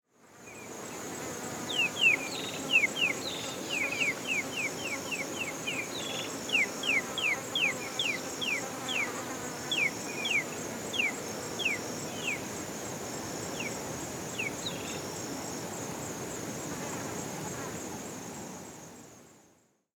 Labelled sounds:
Rattling Cisticola (Cisticola chiniana)
- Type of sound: song
- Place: Manyeleti Game Reserve, South Africa
- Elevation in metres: 360
- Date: 2023-08-30 17:30